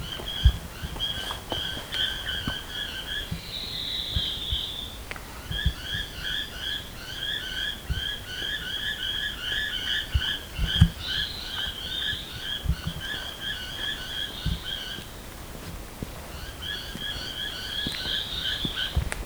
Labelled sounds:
White-throated Laughingthrush (Pterorhinus albogularis)
- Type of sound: call
- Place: East Sikkim (near Phadamchen), Sikkim, India
- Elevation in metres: 2500
- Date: 2023-02-11 15:30